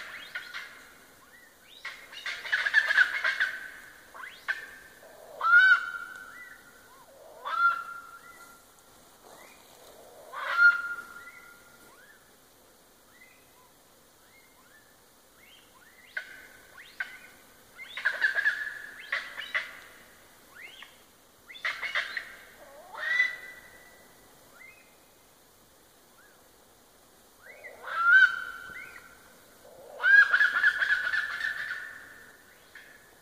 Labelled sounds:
Rufous-bellied Chachalaca (Ortalis wagleri)
- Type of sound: call